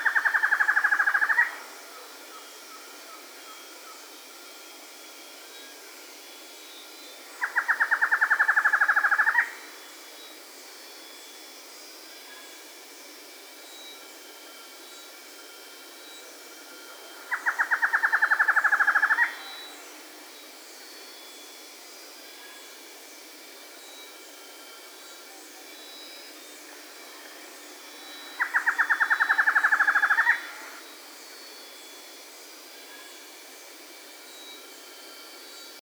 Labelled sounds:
Acre Antshrike (Thamnophilus divisorius)
- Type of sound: song